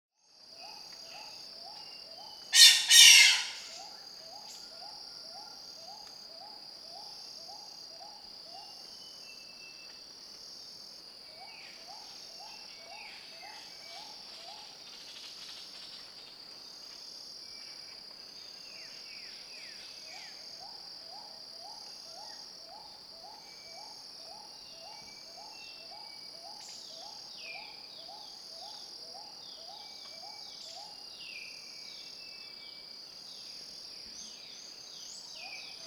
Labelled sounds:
Wattled Brushturkey (Aepypodius arfakianus)
- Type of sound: call
- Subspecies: arfakianus
- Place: Trauna Gap, Western Highlands Province, Papua New Guinea
- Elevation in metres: 1685
- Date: 2013-11-16 06:55